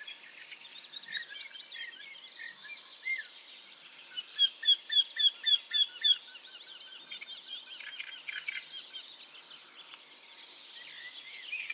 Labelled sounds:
Eurasian Wryneck (Jynx torquilla)
- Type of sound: song